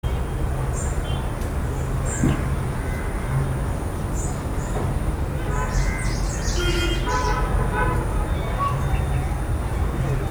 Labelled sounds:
Green Warbler (Phylloscopus nitidus)
- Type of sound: song
- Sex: male
- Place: Bardez (near Calangute), North Goa, Goa, India
- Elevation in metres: 10
- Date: 2014-11-28 14:00